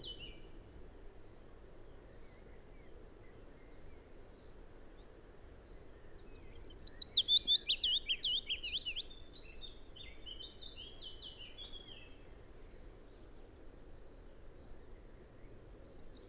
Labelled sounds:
Willow Warbler (Phylloscopus trochilus)
- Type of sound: song